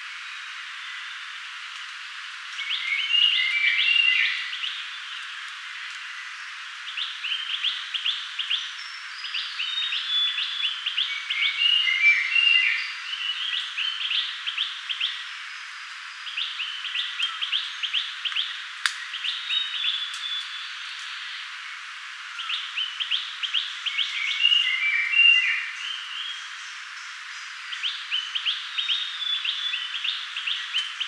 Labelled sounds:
Dapple-throat (Arcanator orostruthus)
- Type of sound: song